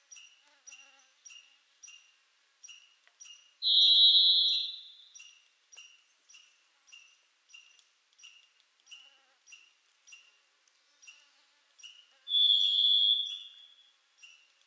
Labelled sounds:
Varied Thrush (Ixoreus naevius)
- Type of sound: song